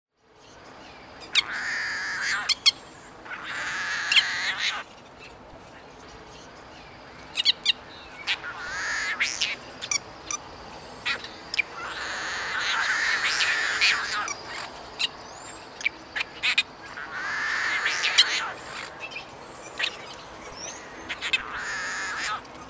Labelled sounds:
Tricolored Blackbird (Agelaius tricolor)
- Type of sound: call, song
- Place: Lindo Lake, Lakeside, San Diego County, California, United States
- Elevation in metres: 120
- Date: 2020-03-02 10:47
- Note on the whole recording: small flock in tree